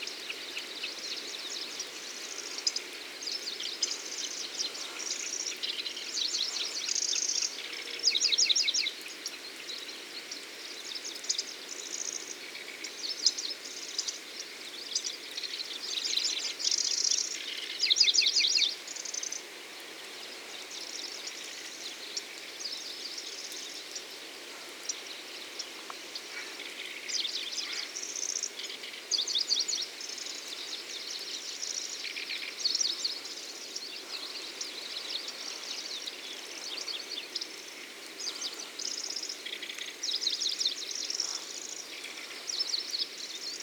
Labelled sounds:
Pallas's Grasshopper Warbler (Helopsaltes certhiola)